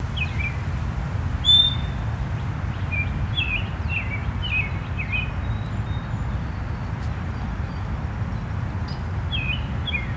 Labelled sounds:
Eastern Towhee (Pipilo erythrophthalmus)
- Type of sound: call
- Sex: male
- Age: adult
- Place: Daubenspeck Community Nature Park (near Indianapolis), Marion County, Indiana, United States
- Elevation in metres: 260
- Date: 2023-04-27 10:00
- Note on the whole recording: Male making a very one-dimensional sounding call